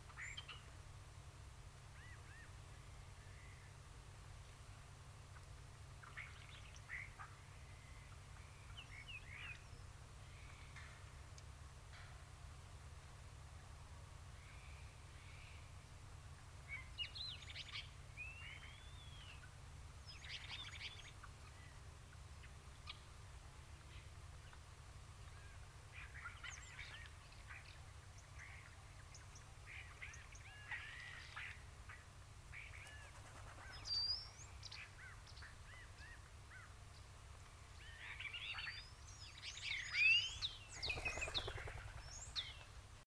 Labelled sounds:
Iberian Magpie (Cyanopica cooki)